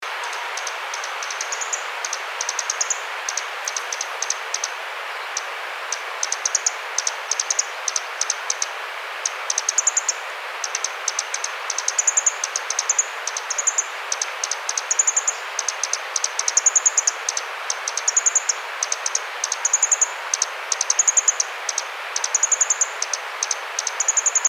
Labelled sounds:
Fire-breasted Flowerpecker (Dicaeum ignipectus)
- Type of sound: call
- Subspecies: ignipectus
- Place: Mishmi Hills, rd up to Muyudia hotel, Arunachal Pradesh, India
- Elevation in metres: 1900
- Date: 2013-04-05 16:51